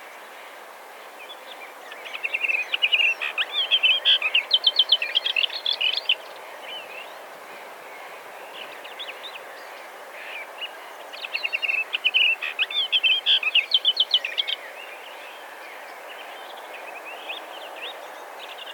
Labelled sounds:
Booted Warbler (Iduna caligata)
- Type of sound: song